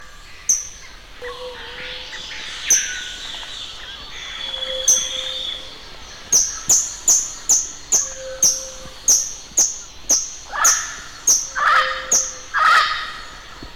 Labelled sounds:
Painted Tody-Flycatcher (Todirostrum pictum)
- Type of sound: song
- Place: Lower Rio Caura area, Bolivar, Venezuela
- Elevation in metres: 50
- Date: 1997-03-27 08:00
- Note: ID certainty 100%. (Archiv. tape 55 side B track 30 seq. A)